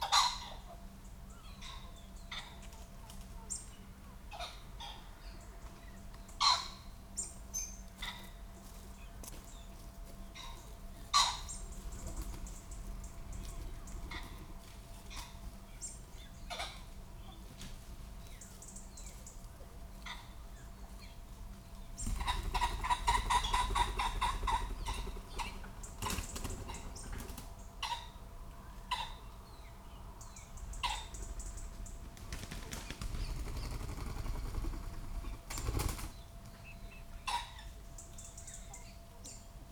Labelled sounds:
Common Pheasant (Phasianus colchicus)